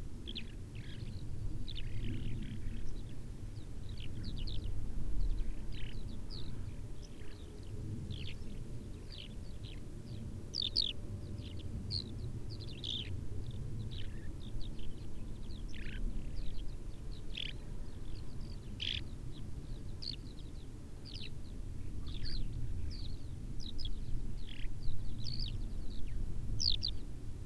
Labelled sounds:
Eurasian Skylark (Alauda arvensis)
- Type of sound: flight call